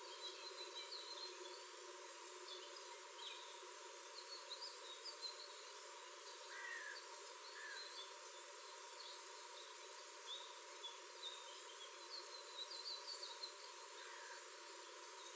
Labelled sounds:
Eurasian Blackcap (Sylvia atricapilla)
- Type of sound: song